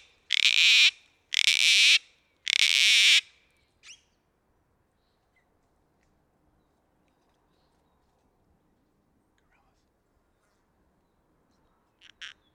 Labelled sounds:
Gang-gang Cockatoo (Callocephalon fimbriatum)
- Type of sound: call